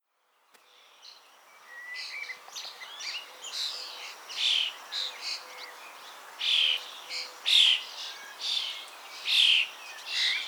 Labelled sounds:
Spotless Starling (Sturnus unicolor)
- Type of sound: call
- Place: parque del alamillo, sevilla, andalucía, Spain
- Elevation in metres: 10
- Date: 2018-05-08 10:00